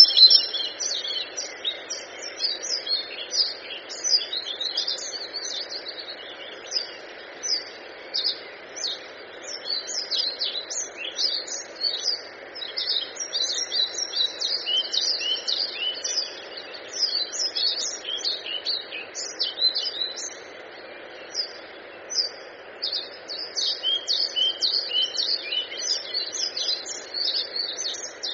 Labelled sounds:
European Pied Flycatcher (Ficedula hypoleuca)
- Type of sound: song